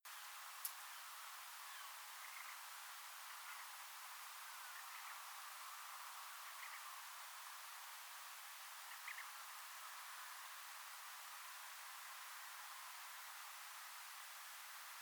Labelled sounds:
Common Moorhen (Gallinula chloropus)
- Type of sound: nocturnal flight call
- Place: Hérouville-Saint-Clair, Calvados, Normandie, France
- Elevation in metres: 20
- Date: 2020-04-09 02:00
- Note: little grebe ? Not sure. Jacques